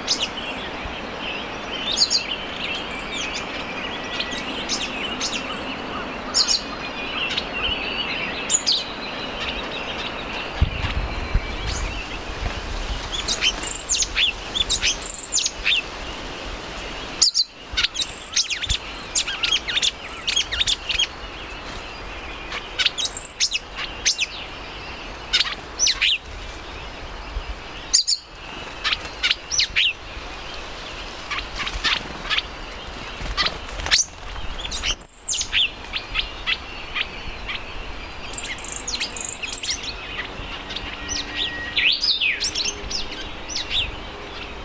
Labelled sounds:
Greyish-crowned Leafbird (Chloropsis lazulina)
- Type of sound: song